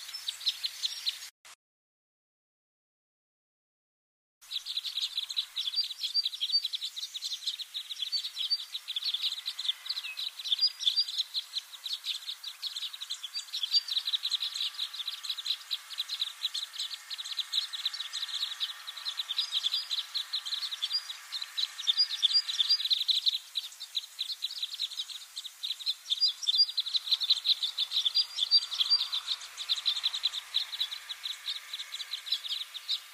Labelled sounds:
Red Crossbill (Loxia curvirostra)